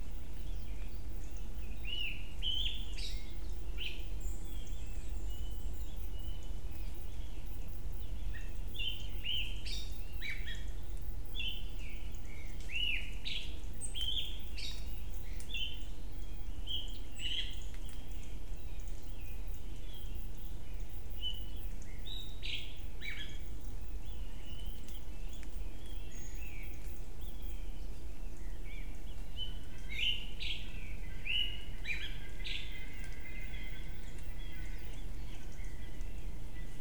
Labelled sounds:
Austral Thrush (Turdus falcklandii)
- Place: Estancilla, Valdivia, Chile
- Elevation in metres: 10
- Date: 2024-02-02 09:00